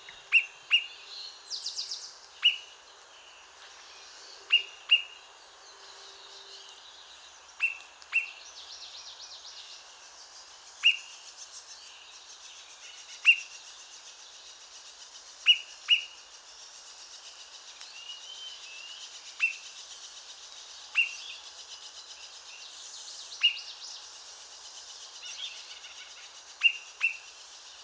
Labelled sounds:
Greater Pewee (Contopus pertinax)
- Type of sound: call
- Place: Parque las maravillas, Topilejo, Mexico
- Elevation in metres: 2900
- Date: 2021-06-14 12:00
- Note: wildtroncis mono amplified Tascam Dr05